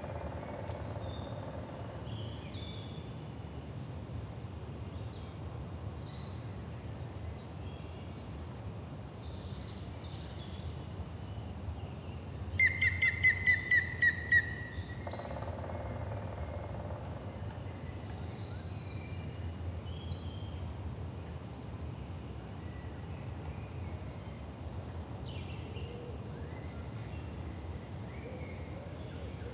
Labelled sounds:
Grey-headed Woodpecker (Picus canus)
- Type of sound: song